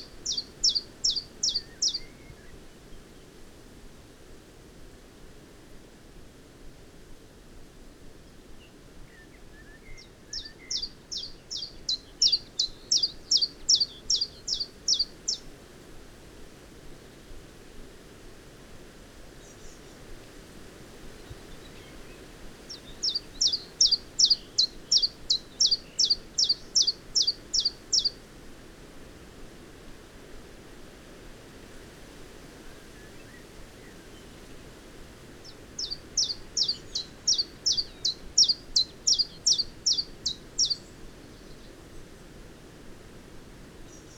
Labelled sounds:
Common Chiffchaff (Phylloscopus collybita)
- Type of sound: song